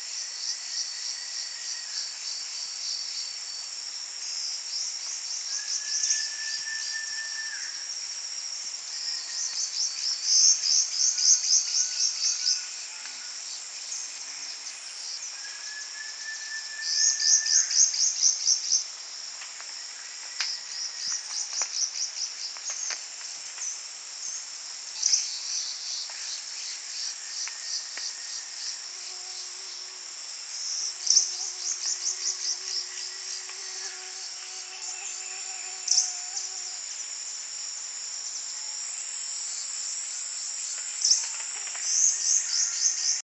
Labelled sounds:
White-eyed Stipplethroat (Epinecrophylla leucophthalma)
- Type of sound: call